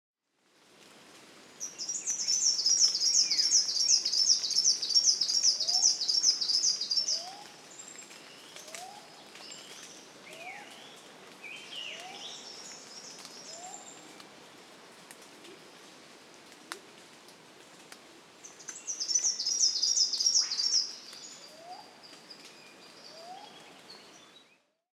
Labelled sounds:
Atherton Scrubwren (Sericornis keri)
- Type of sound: song
- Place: Tully Falls National Park, Queensland, Australia
- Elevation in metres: 900
- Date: 2020-01-20 08:00